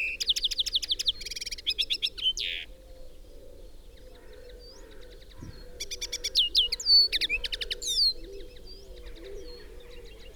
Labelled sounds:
Common Linnet (Linaria cannabina)
- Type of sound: song